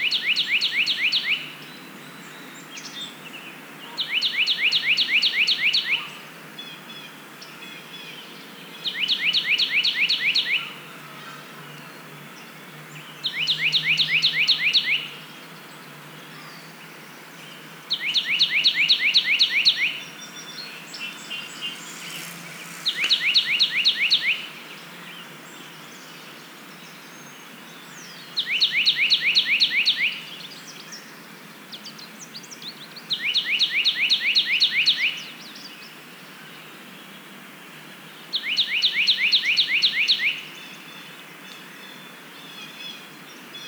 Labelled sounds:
Carolina Wren (Thryothorus ludovicianus)
- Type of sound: song